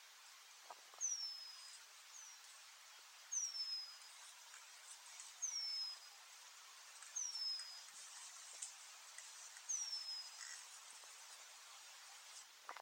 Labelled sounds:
Eurasian Penduline Tit (Remiz pendulinus)
- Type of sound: call
- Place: Đakovo, Općina Đakovo, Osječko-baranjska županija, Croatia
- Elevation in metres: 90
- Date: 2021-04-09 13:00